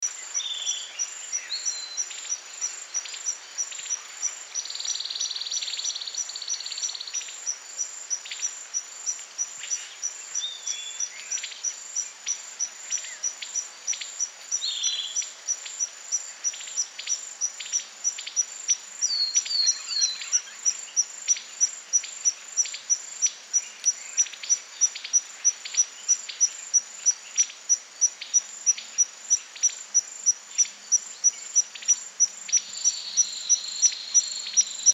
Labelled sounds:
African Firefinch (Lagonosticta rubricata)
- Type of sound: call
- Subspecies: haematocephala
- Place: Dzalamyama - s of lodge nr dambo, Central Region, Malawi
- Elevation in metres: 1200
- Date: 2015-12-12 09:45